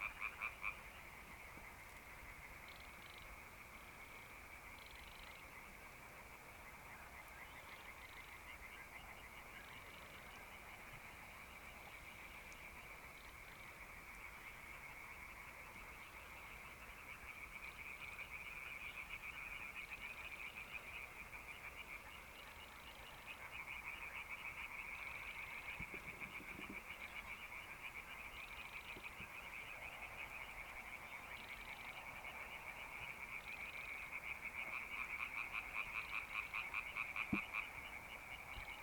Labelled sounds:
Baillon's Crake (Zapornia pusilla)
- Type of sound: song